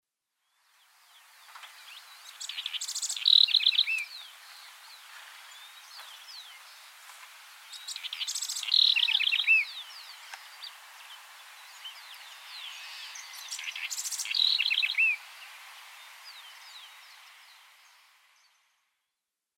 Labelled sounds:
House Wren (Troglodytes aedon)
- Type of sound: song
- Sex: male
- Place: Casablanca, Valparaíso Province, Valparaíso, Chile
- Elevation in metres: 360
- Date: 2012-11-04 14:30